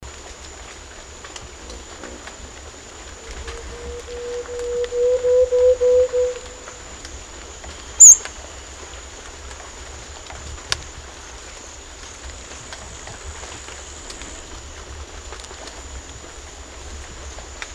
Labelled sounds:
Variegated Antpitta (Grallaria varia)
- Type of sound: song
- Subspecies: varia
- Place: Fredberg logging road, Sipaliwini, Suriname
- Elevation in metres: 90
- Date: 2019-07-30 08:08